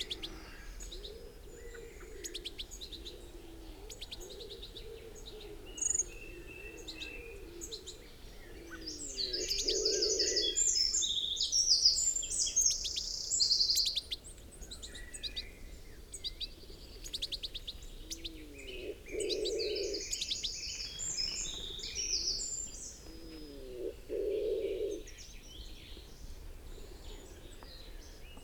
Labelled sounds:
European Goldfinch (Carduelis carduelis)
- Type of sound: call